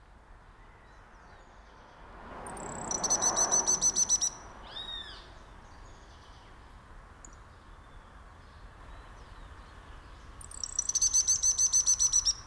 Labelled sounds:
Tufted Tit-Spinetail (Leptasthenura platensis)
- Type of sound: song
- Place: Mina Clavero, Córdoba, Argentina
- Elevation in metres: 900
- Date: 2021-10-10 6:28